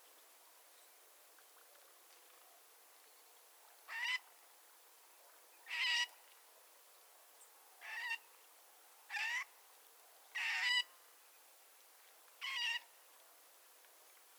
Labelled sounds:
Loggerhead Shrike (Lanius ludovicianus)
- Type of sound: song